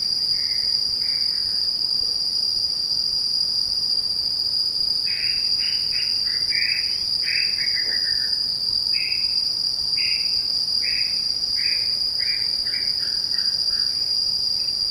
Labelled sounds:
Tataupa Tinamou (Crypturellus tataupa)